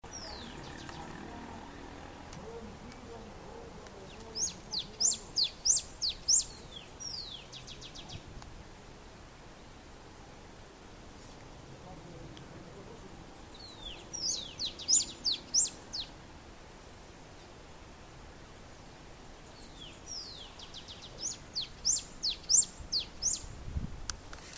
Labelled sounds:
Blue-and-yellow Tanager (Rauenia bonariensis)
- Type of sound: song
- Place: Urcuqui, Provincia de Imbabura, Ecuador
- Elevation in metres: 2300
- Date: 2018-03-02 15:00